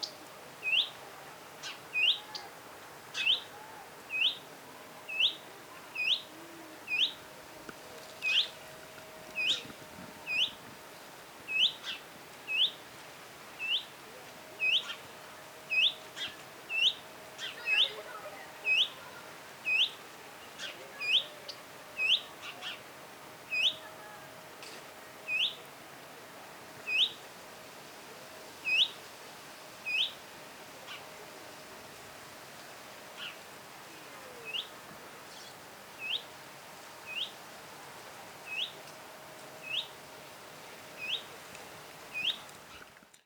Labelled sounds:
Common Redstart (Phoenicurus phoenicurus)
- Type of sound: call